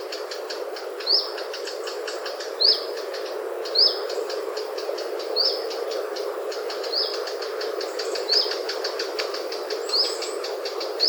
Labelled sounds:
Common Chiffchaff (Phylloscopus collybita)
- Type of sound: call